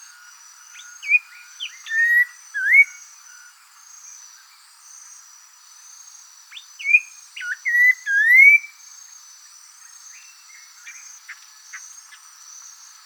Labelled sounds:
Tanzanian Illadopsis (Illadopsis distans)